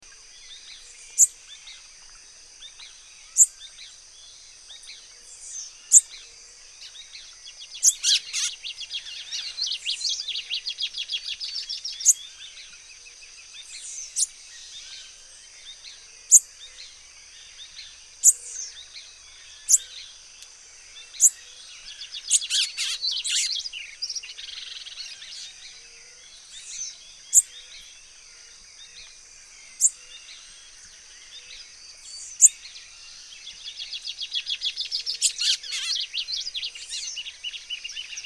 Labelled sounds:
Scarlet-rumped Tanager (Ramphocelus passerinii)
- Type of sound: call
- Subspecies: costaricensis
- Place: Las Esquinas Rainforest Lodge, Puntarenas, Costa Rica
- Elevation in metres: 50
- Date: 2011-02-07 06:10
- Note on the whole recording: natural vocalization. Calls from a female bird; two call types in this cut